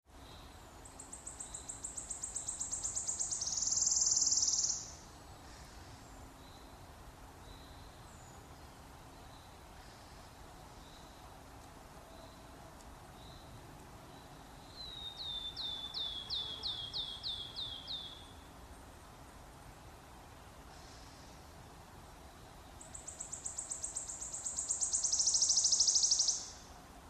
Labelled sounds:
Wood Warbler (Phylloscopus sibilatrix)
- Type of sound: call, flight call, song
- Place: Heiligenberg (Heidelberg), Karlsruhe, Baden-Württemberg, Germany
- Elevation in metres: 440
- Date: 2019-05-23 09:32